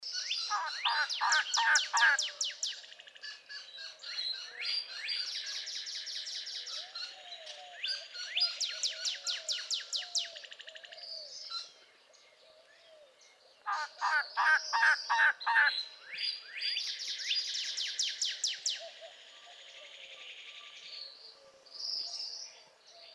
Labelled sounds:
Elegant Trogon (Trogon elegans)
- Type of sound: song
- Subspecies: canescens
- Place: Arroyo Uvalama, Álamos, Sonora, Mexico
- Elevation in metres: 400
- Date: 2018-05-10 05:37
- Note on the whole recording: male singing from inside perches in TDF, moving periodically